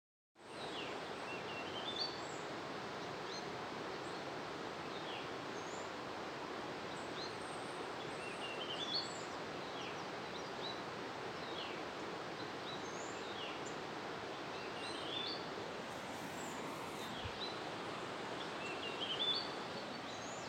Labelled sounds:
Russet-crowned Warbler (Myiothlypis coronata)
- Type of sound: song
- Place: Andes, Salento, Quindío, Colombia
- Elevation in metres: 2500
- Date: 2019-06-03 08:30